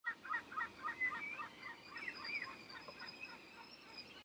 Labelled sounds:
Yellow-legged Gull (Larus michahellis)
- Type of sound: song
- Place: Locarno, Locarno, Ticino, Switzerland
- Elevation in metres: 200
- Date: 2017-06-03 09:00